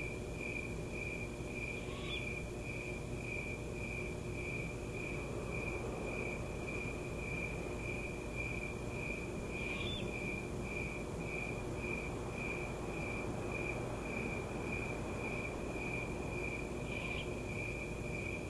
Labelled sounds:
Great Horned Owl (Bubo virginianus)
- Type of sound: begging call